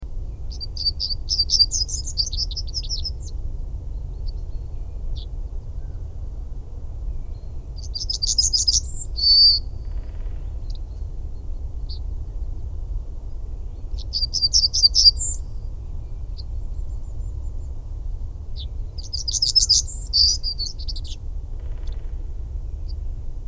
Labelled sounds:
Yellowhammer (Emberiza citrinella)
- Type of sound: Song
- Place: Planken Wambuis, Netherlands
- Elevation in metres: 50
- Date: 2011-03-05 10:00